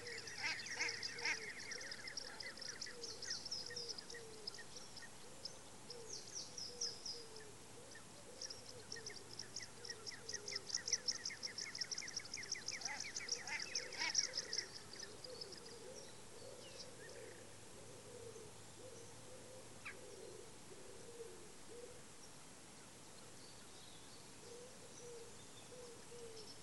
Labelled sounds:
Common Shelduck (Tadorna tadorna)
- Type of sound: nocturnal flight call